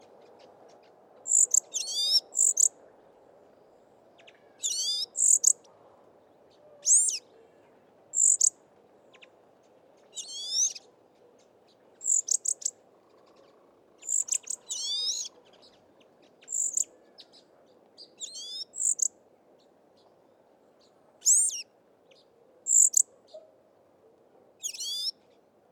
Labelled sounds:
Fiscal Flycatcher (Melaenornis silens)
- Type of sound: song
- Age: adult
- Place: Makana Local Municipality (near Grahamstown), Western District, Eastern Cape, South Africa
- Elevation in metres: 460
- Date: 2021-04-06 08:30
- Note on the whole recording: Bird seen singing from the top of a bush in the early morning in autumn